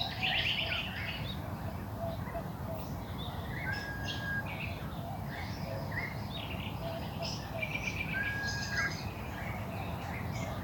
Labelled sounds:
Mangrove Robin (Peneothello pulverulenta)
- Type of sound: song